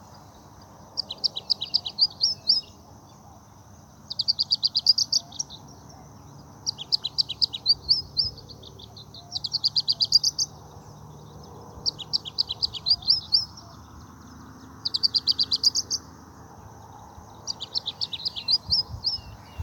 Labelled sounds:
Horsfield's Bush Lark (Mirafra javanica)
- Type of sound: song